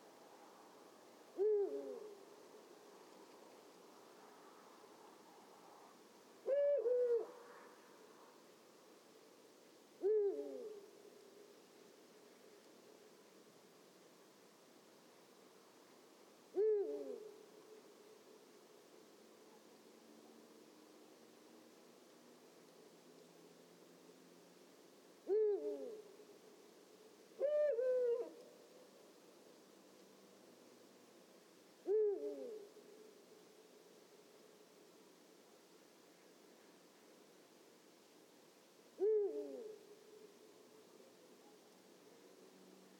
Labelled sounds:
Eurasian Eagle-Owl (Bubo bubo)
- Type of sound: song